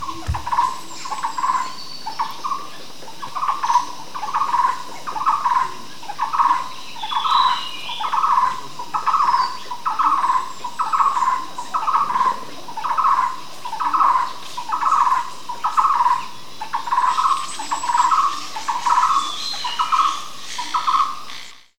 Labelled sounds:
Black-browed Barbet (Psilopogon oorti)
- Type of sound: song
- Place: Fraser's Hill, Pahang, Malaysia
- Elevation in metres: 1300
- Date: 2014-08-27 13:04